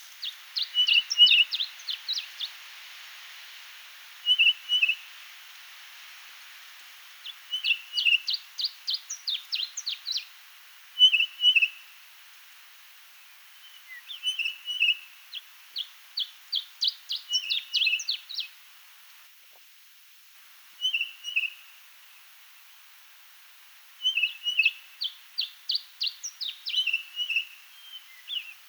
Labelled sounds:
Cape Bunting (Emberiza capensis)
- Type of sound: song
- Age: adult
- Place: Sani Pass road mid section, Maloti-Drakensberg Park (near Mkhomazi Wilderness area), East Griqualand, KwaZulu-Natal, South Africa
- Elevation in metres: 2200
- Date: 2022-12-04 10:44